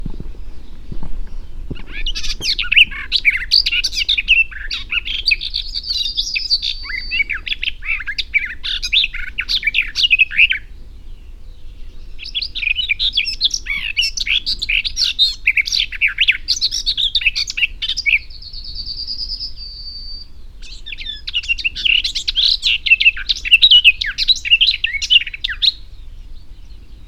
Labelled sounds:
Eurasian Blackcap (Sylvia atricapilla)
- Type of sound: song
- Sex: male
- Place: Ryedale District (near Helperthorpe), North Yorkshire, England, United Kingdom
- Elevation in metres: 80
- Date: 2009-05-10 08:52
- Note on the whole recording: Blackcap song ... not filtered ... parabolic